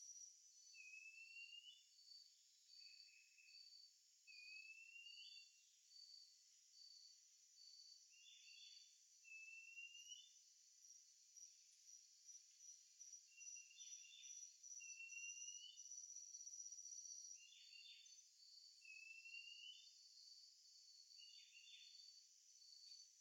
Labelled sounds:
White-masked Antbird (Pithys castaneus)
- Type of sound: song
- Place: San Lorenzo, Datem del Marañón pruwinsya, Loreto, Peru
- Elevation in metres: 150
- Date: 2017-07-08 08:00
- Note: Same recording as XC380279, but with high pass filter to remove mosquito noise, volume increased, some noise reduction. Location not exact, as on private property. Bird in background probably readily identifiable?